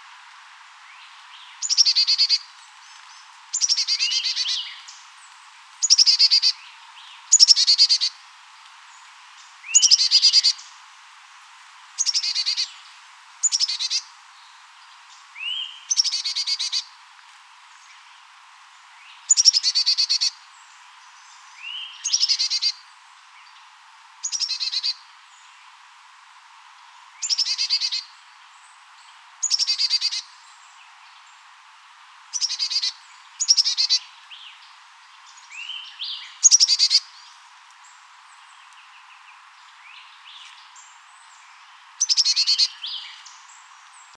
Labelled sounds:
Carolina Chickadee (Poecile carolinensis)
- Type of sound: call